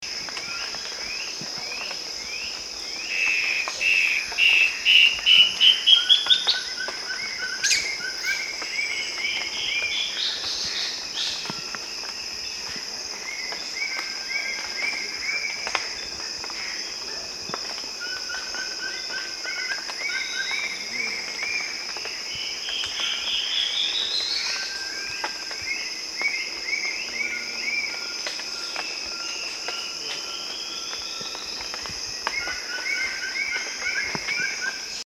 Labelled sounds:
Dusky-throated Antshrike (Thamnomanes ardesiacus)
- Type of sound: song
- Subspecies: ardesiacus
- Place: Rio Chandless - Parque Estadual Chandless, Manoel Urbano - Acre, Brazil
- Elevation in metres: 180
- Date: 2019-05-07 07:00